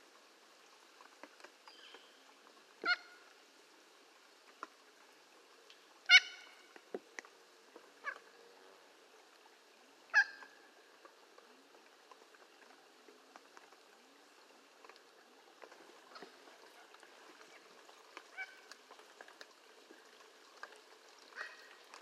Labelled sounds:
Thick-billed Parrot (Rhynchopsitta pachyrhyncha)
- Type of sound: call